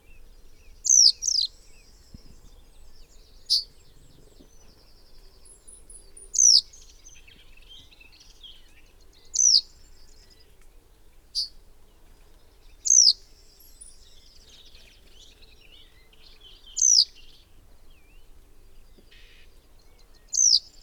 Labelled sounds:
Western Yellow Wagtail (Motacilla flava)
- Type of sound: call
- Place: Ryedale District (near Helperthorpe), North Yorkshire, England, United Kingdom
- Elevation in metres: 80
- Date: 2018-05-31 05:53